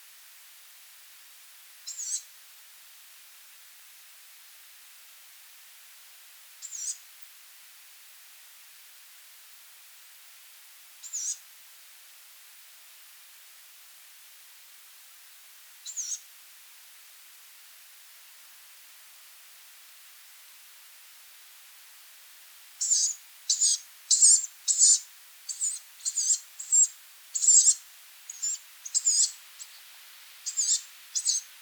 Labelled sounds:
Tawny Owl (Strix aluco)